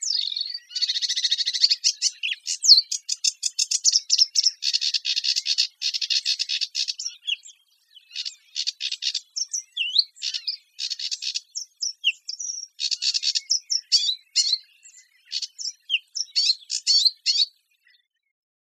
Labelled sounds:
Sedge Warbler (Acrocephalus schoenobaenus)
- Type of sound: song